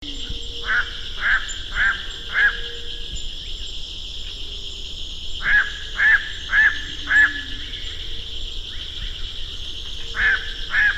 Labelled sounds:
Andaman Crake (Rallina canningi)
- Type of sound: call
- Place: Chiriya Tappu, South Andaman, India
- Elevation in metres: 20
- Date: 2006-12-15 06:00